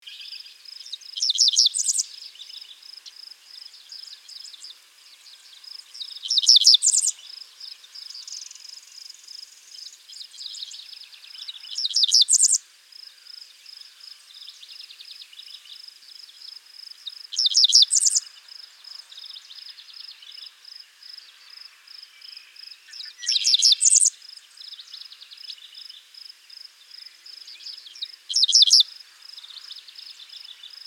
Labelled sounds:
Dickcissel (Spiza americana)
- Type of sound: song
- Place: Dordt College Prairie, Sioux, Iowa, United States
- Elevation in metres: 440
- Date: 2013-07-14 06:25
- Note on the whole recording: Individual #1 recorded today. Singing from forb perches in a small patch of restored tallgrass prairie. Recorded with Olympus LS-10S and homemade parabolic reflector. Filtered below 2.5kHz for traffic/wind